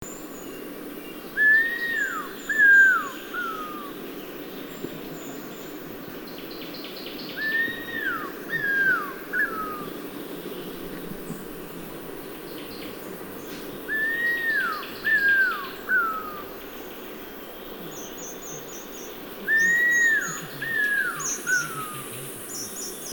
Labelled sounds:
Cuckoo Roller (Leptosomus discolor)
- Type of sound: song
- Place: Moramanga, Toamasina, Madagascar
- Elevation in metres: 950
- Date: 2010-11-18 10:00